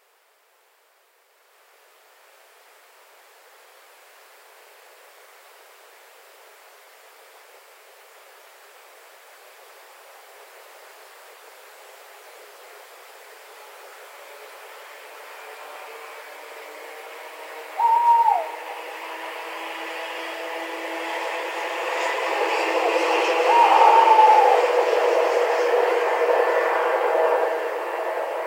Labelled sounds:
Tawny Owl (Strix aluco)
- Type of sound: song